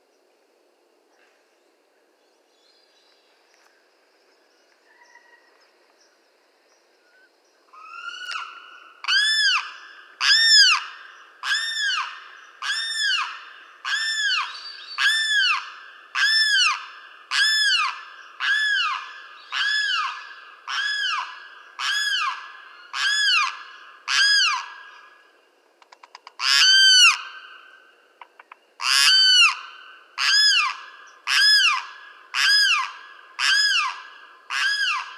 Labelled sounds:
Limpkin (Aramus guarauna)
- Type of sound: call